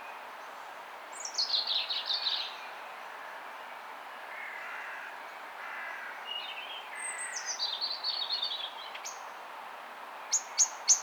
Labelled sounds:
European Robin (Erithacus rubecula)